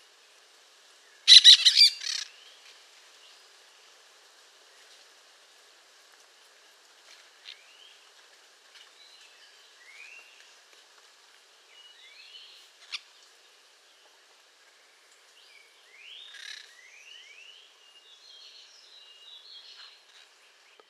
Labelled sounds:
Orange-fronted Parakeet (Eupsittula canicularis)
- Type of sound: call